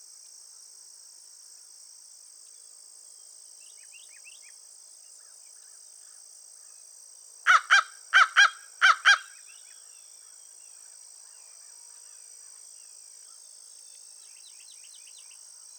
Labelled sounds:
American Crow (Corvus brachyrhynchos)
- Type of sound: call